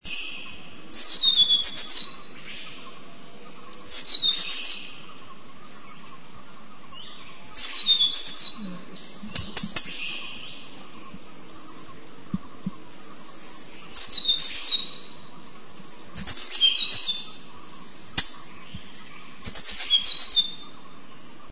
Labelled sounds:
Hill Blue Flycatcher (Cyornis whitei)
- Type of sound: song
- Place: Khao Yai National Park, Nakhon Ratchasima, Thailand
- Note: At 10 meter; very agitated; no playback